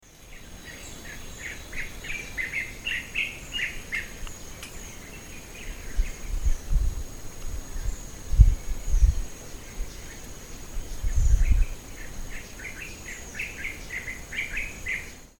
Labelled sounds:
Yellow-whiskered Greenbul (Eurillas latirostris)
- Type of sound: song
- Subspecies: latirostris
- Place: Kibira Forest NP (Teza), Burundi
- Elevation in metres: 2200
- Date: 2011-02-06 08:50